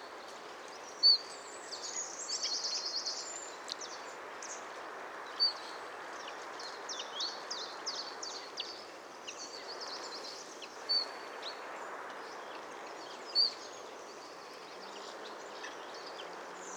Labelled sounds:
Common Chiffchaff (Phylloscopus collybita)
- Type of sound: call